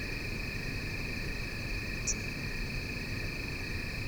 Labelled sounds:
Common Yellowthroat (Geothlypis trichas)
- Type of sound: nocturnal flight call
- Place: Township Of Cavan Monaghan (near Millbrook), Peterborough County, Ontario, Canada
- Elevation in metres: 260
- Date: 2022-08-29 01:00